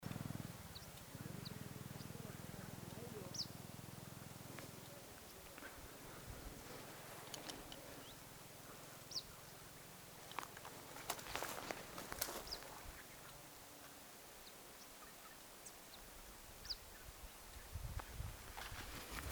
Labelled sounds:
White-bellied Minivet (Pericrocotus erythropygius)
- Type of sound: call
- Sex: male
- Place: Amreli, Gujarat, India
- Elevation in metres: 300
- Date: 2016-02-10 11:00